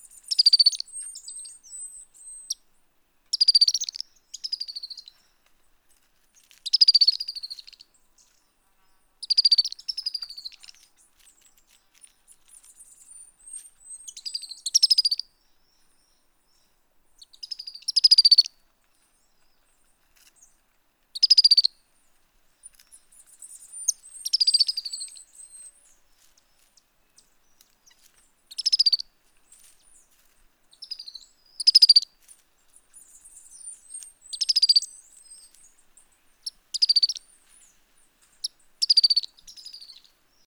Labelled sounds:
Marcapata Spinetail (Cranioleuca marcapatae)
- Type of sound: song